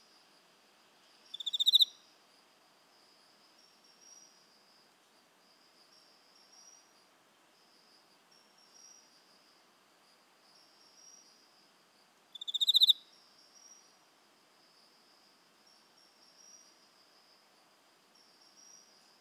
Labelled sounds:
Teleogryllus emma
- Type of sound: calling song